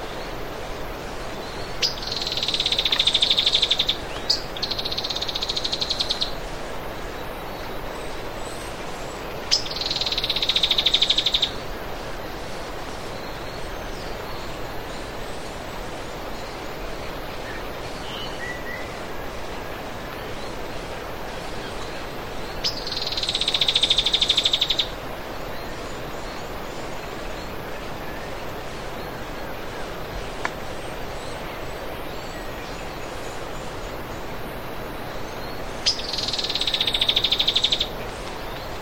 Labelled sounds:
Streaked Tuftedcheek (Pseudocolaptes boissonneautii)